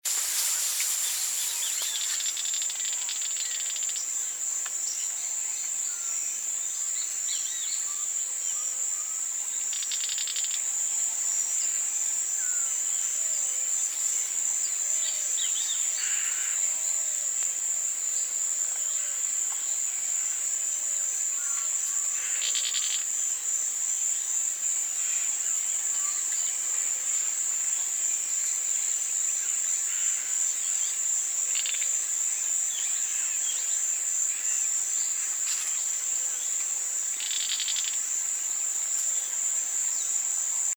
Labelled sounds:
White-bellied Spinetail (Mazaria propinqua)
- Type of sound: call
- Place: Isla de Monos, Madre de Dios, Peru
- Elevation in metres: 180
- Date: 2013-12-07 07:30
- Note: Response to playback from one of a pair in young river island growth (Tesseria and low grass) on sand bar. A recently discovered population on the Rio Madre de Dios